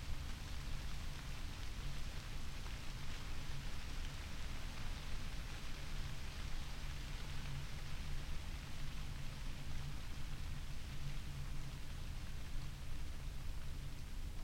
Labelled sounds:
Tawny Owl (Strix aluco)
- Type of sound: call